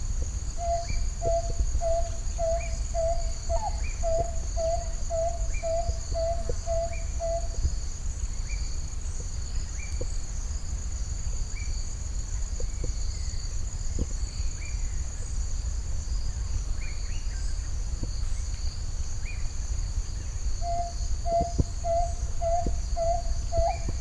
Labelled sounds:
Miombo Pied Barbet (Tricholaema frontata)
- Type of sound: song
- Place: Lazy J Ranch, Lusaka, Zambia
- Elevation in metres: 1300
- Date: 2017-02-05 10:00